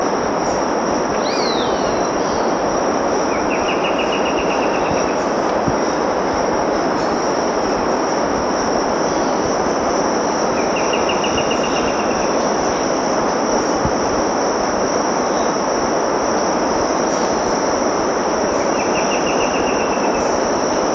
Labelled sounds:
Dusky Antbird (Cercomacroides tyrannina)
- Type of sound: song
- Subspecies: vicina
- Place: Rio Negro/Rio Frio area, Tachira 400 -, Venezuela
- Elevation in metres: 500
- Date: 1996-12-26 07:00